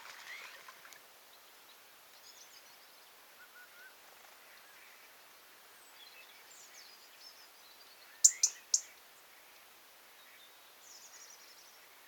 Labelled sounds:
European Robin (Erithacus rubecula)
- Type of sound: call